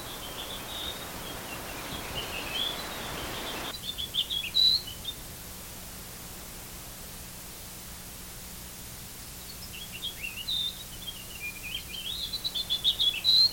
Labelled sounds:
Russet-crowned Warbler (Myiothlypis coronata)
- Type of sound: song